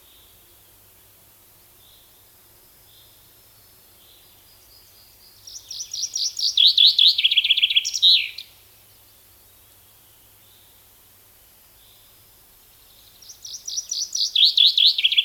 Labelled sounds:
Common Chaffinch (Fringilla coelebs)
- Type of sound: song